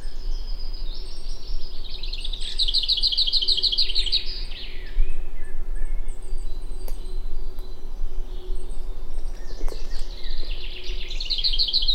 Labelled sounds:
Lesser Whitethroat (Curruca curruca)
- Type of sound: song